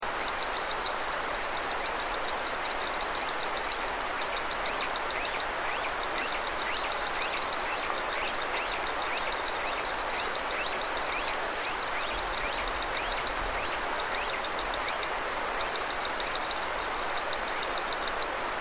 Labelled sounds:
Sickle-winged Guan (Chamaepetes goudotii)
- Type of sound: alarm call
- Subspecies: rufiventris
- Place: Cotapata Trail (behind the petrol station), La Paz, Bolivia
- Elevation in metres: 2950
- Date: 1993-11-08 12:00
- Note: One bird. River noise